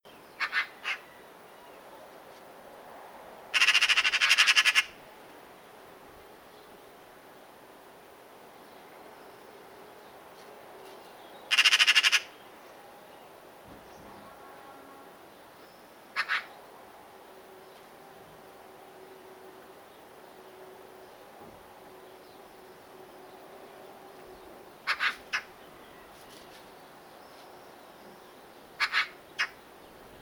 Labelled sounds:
Eurasian Magpie (Pica pica)
- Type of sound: call
- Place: Saint-Rambert-d'Albon, Drôme, Auvergne-Rhône-Alpes, France
- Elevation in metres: 160
- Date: 2020-03-22 10:00